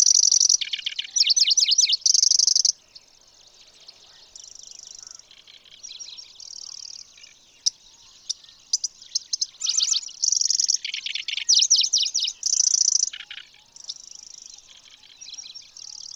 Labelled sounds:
Pallas's Grasshopper Warbler (Helopsaltes certhiola)
- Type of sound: song